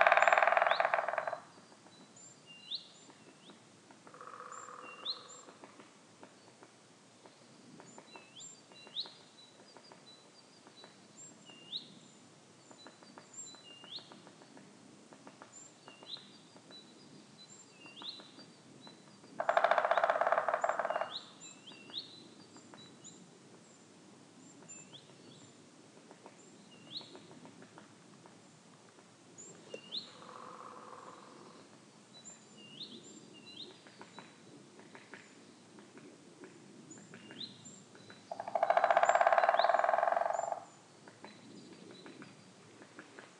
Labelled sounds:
White-backed Woodpecker (Dendrocopos leucotos)
- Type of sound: drumming